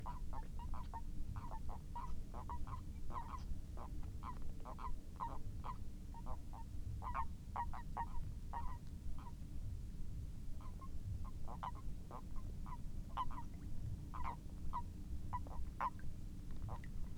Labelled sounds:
Common Toad (Bufo bufo)
- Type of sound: advertisement call
- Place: Ryedale District (near Helperthorpe), North Yorkshire, England, United Kingdom
- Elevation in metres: 80
- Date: 2024-03-18 23:43